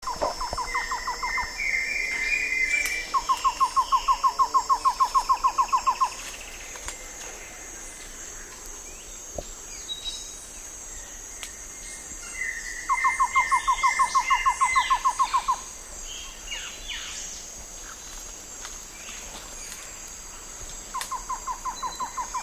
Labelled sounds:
Cocha Antshrike (Thamnophilus praecox)
- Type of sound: song
- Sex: female, male
- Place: Rio Caucayà, Puerto Leguízamo, Putumayo, Colombia
- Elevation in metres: 190
- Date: 2016-01-30 08:00
- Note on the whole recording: First record of Cocha Antshrike for Colombia, discovered by myself and Jurgen Beckers. Songs of a male and female responding aggressively to playback in dense understory (about 1.5 -2 m off the ground) of streamside forest (the forest is presumably flooded at this spot for most of the year; water levels were very low). A third bird was singing just across the stream, presumably in response to this pair. Photographic documentation on eBird checklists